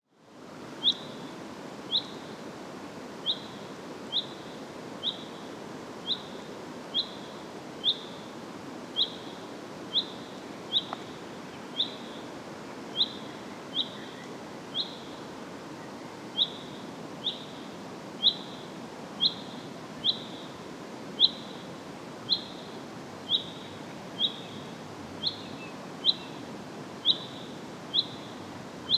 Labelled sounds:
Common Chaffinch (Fringilla coelebs)
- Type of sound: call
- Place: Älvdalen Municipality, Dalarna County, Sweden
- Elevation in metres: 700
- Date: 2022-05-30 05:00